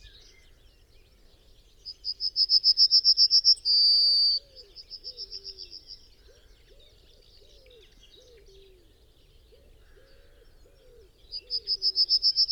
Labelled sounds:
Yellowhammer (Emberiza citrinella)
- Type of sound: song